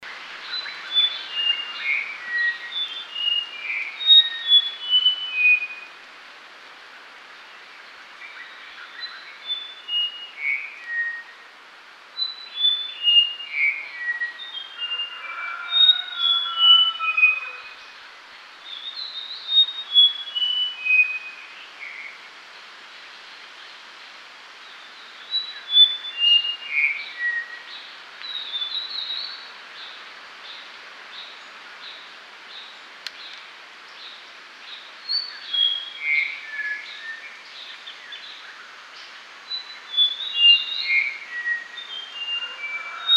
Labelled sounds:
Brown-throated Wattle-eye (Platysteira cyanea)
- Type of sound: song
- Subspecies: nyansae
- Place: Zimmerman Plot, Kakamega Forest, Kenya
- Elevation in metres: 1600
- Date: 2018-11-24 13:33